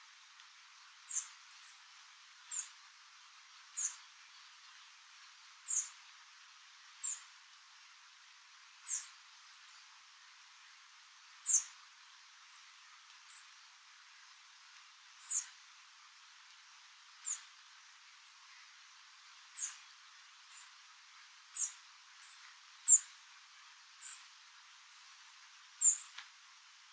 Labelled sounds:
Spotted Flycatcher (Muscicapa striata)
- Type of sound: call
- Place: Leersum, Utrechtse Heuvelrug, Utrecht, Netherlands
- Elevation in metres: 10
- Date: 2017-08-06 10:19